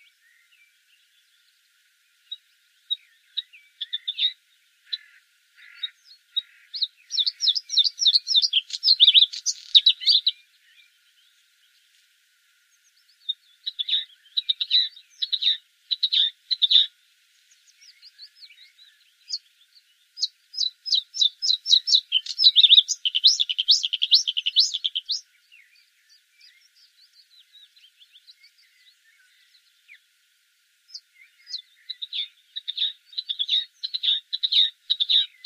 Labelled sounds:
Bluethroat (Luscinia svecica)
- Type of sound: song